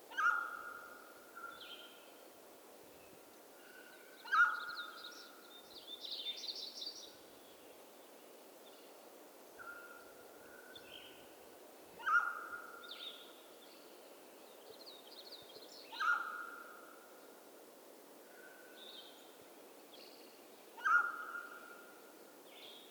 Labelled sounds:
Mountain Quail (Oreortyx pictus)
- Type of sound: song